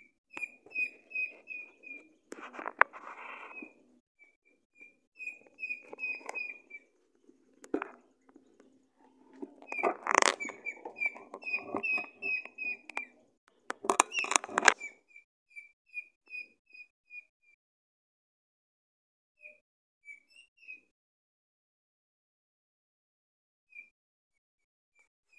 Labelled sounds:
Blue-breasted Kingfisher (Halcyon malimbica)
- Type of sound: call